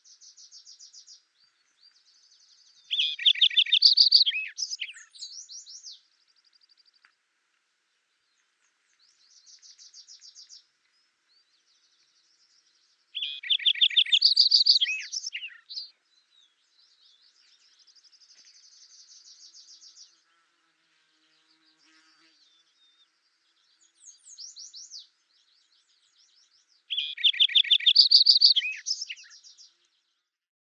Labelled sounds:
Lincoln's Sparrow (Melospiza lincolnii)
- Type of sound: song